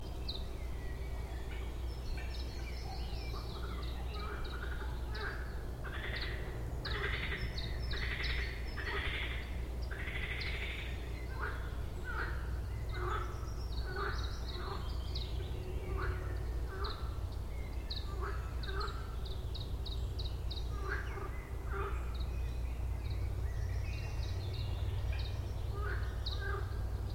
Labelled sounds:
Common Chiffchaff (Phylloscopus collybita)
- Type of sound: song
- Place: Potsdam, Brandenburg, Germany
- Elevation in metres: 20
- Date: 2014-04-29 14:00